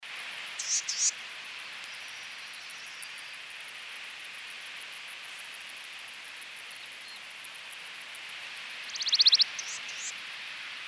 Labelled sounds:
Grey-backed Cisticola (Cisticola subruficapilla)
- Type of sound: call
- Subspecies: subruficapilla
- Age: adult
- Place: Cape of Good Hope NP, Western Cape, South Africa
- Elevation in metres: 120
- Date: 2019-10-18 08:52